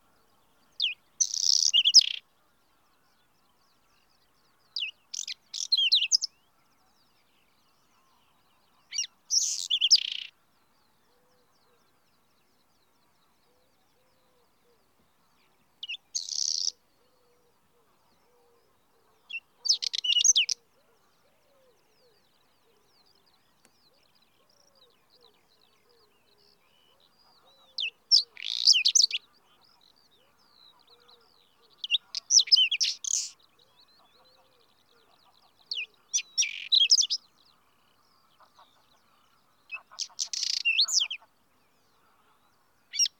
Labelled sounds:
Whinchat (Saxicola rubetra)
- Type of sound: song
- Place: Asköviken, Västerås, Sweden
- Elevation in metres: 10
- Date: 2016-05-08 04:45
- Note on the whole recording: Song from a bird on a fence pole in the wetland